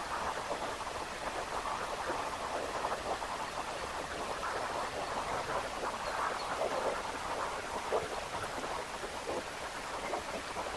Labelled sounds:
Semicollared Flycatcher (Ficedula semitorquata)
- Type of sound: song